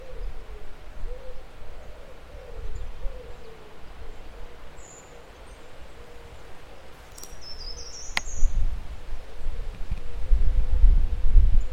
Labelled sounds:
Short-toed Treecreeper (Certhia brachydactyla)
- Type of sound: call, song
- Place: Baix Camp (near Cambrils), Tarragona, Catalunya, Spain
- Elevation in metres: 0
- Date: 2020-06-08 09:00